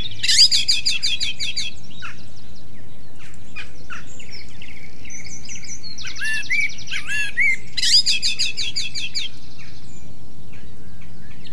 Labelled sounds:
Common Blackbird (Turdus merula)
- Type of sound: song